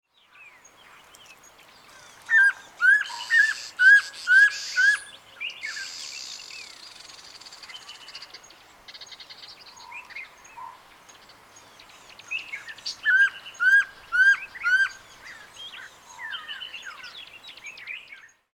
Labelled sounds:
Common Scimitarbill (Rhinopomastus cyanomelas)
- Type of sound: song
- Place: Gwabi River Lodge, Kafue River, Zambia
- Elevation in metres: 380
- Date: 2021-12-23